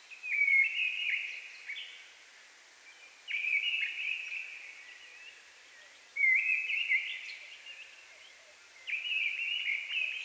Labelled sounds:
Mistle Thrush (Turdus viscivorus)
- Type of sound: song